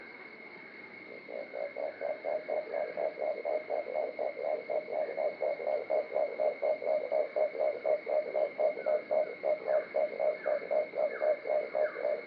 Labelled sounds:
Alor Boobook (Ninox plesseni)
- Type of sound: song
- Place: Alor Selatan, Kabupaten Alor, Nusa Tenggara Timur, Indonesia
- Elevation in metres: 1100
- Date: 2017-06-18 08:00